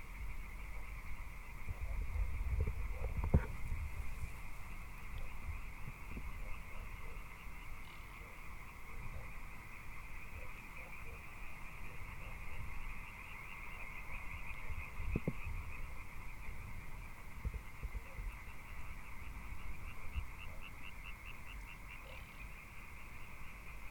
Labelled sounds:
Baillon's Crake (Zapornia pusilla)
- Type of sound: song